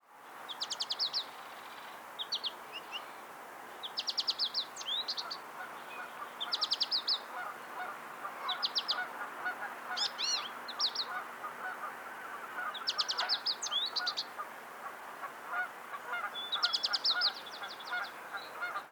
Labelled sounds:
American Goldfinch (Spinus tristis)
- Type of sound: call
- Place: Walden Ponds, Boulder County, Colorado, United States
- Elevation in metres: 1600
- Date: 2017-03-27 12:38
- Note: Sitting in a Cottonwood Tree about 25 feet up